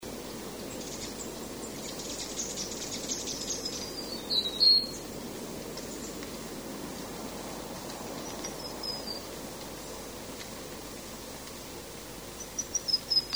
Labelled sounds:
Russet-crowned Warbler (Myiothlypis coronata)
- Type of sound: song
- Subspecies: coronata
- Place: Cusco: 'Inca Trail' between Wynnawaynu and Machu Picchu, Peru
- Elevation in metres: 2600
- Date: 1983-07-12